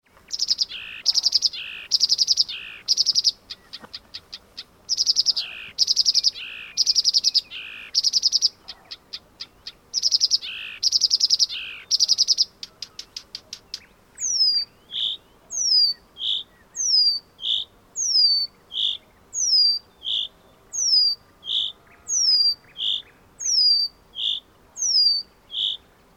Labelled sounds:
Blyth's Reed Warbler (Acrocephalus dumetorum)
- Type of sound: song
- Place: Działdowo (near Kurki), działdowski, warmińsko-mazurskie, Poland
- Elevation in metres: 140
- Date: 2017-05-28 00:30
- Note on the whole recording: The same bird XC372440